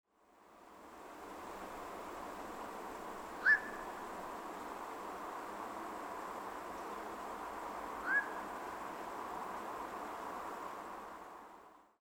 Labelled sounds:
Black-crowned Night Heron (Nycticorax nycticorax)
- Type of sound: nocturnal flight call
- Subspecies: nycticorax
- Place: Tianlin Community, Shanghai, China
- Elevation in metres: 10
- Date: 2022-06-23 00:18